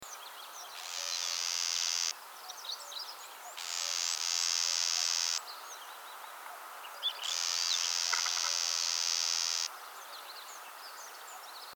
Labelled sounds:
Chinese Bush Warbler (Locustella tacsanowskia)
- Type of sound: song
- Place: Mungunmorit, Töv (not exact location), Mongolia
- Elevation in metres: 1600
- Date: 2017-06-08 04:15